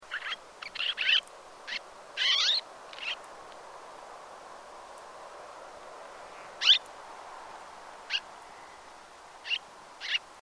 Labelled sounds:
Red-rumped Swallow (Cecropis daurica)
- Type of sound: flight call
- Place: Serrall de les Espadelles, El Priorat, Catalunya, Spain
- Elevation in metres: 700
- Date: 2016-08-21 19:27